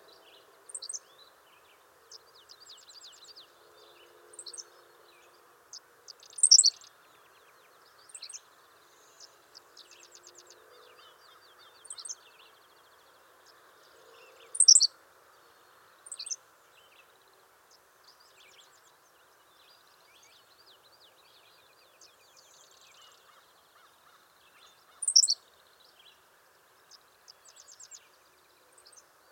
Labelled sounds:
Henslow's Sparrow (Centronyx henslowii)
- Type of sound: song